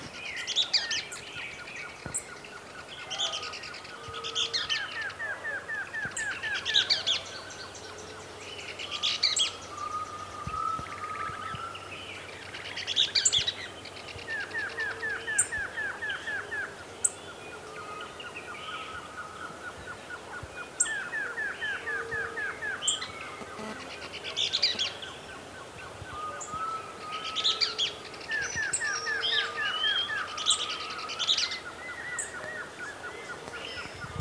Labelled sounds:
Mouse-colored Tyrannulet (Phaeomyias murina)
- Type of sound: song
- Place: Estancia Garay Cué, San Alfredo, Concepción, Paraguay
- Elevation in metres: 160
- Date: 2014-09-16 06:00